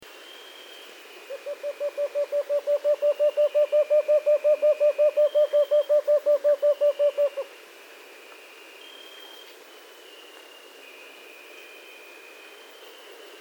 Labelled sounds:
Cinnamon Screech Owl (Megascops petersoni)
- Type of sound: song
- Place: ACP Abra Patricia-Alto Nieva, San Martín, Peru
- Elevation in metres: 1950
- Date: 2010-01-03 05:00